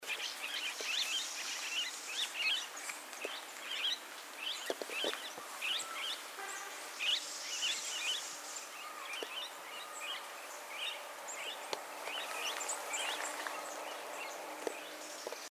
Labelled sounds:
Barred Parakeet (Bolborhynchus lineola)
- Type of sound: call
- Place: Carpish Tunnel track, Huanuco, Peru
- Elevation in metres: 2700
- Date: 2012-06-08 07:30
- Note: Natural flight calls from unseen flock high over cloudforest